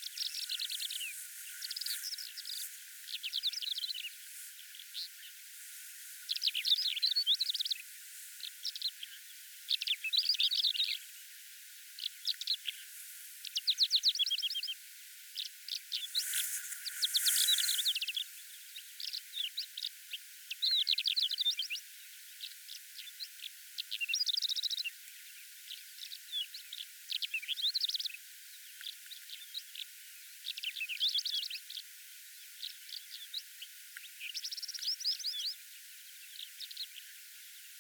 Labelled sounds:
Greater Short-toed Lark (Calandrella brachydactyla)
- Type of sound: song